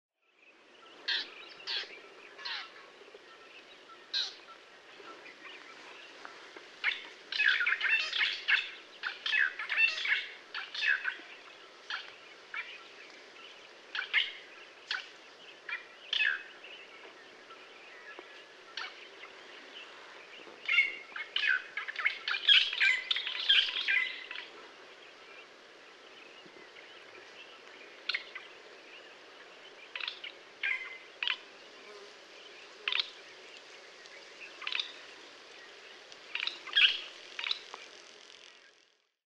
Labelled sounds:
Fork-tailed Drongo (Dicrurus adsimilis)